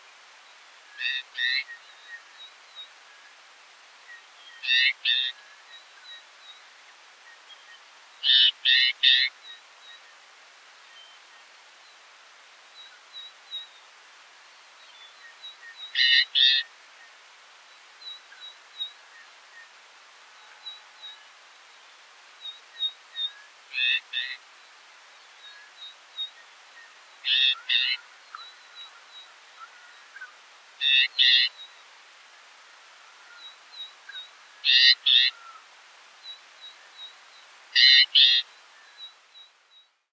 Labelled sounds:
Rufous-naped Lark (Mirafra africana)
- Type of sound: call